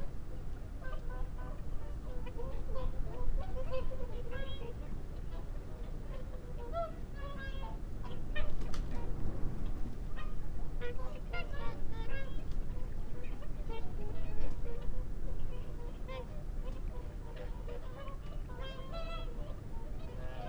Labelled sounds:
Whooper Swan (Cygnus cygnus)